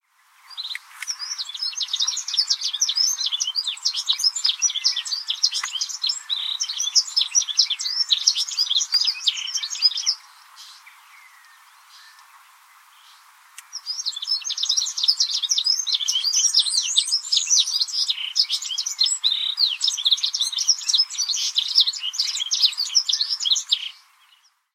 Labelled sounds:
Cape Canary (Serinus canicollis)
- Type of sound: song
- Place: Hamburg, Eastern Cape, South Africa
- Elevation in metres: 40
- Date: 2016-08-27 14:00